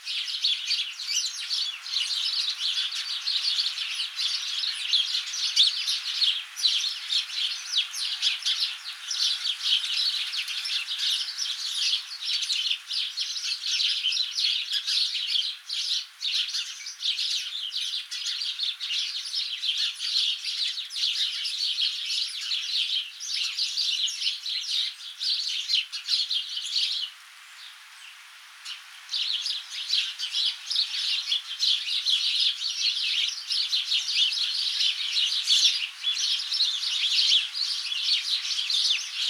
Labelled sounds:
House Sparrow (Passer domesticus)